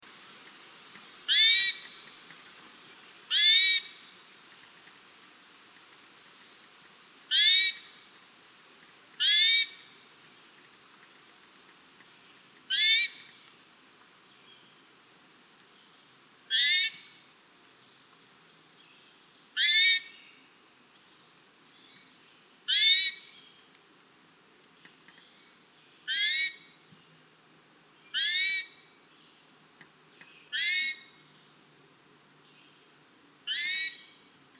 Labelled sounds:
Hermit Thrush (Catharus guttatus)
- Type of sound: call
- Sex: male
- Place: Lancy Brook Wetlands Brookline / Mason, Hillsborough County, New Hampshire, United States
- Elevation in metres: 110
- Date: 2020-07-03 10:00